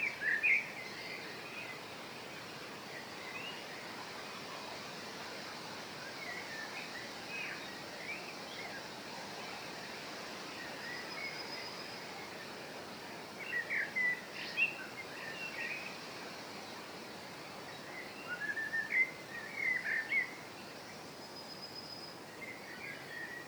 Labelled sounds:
Common Blackbird (Turdus merula)
- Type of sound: song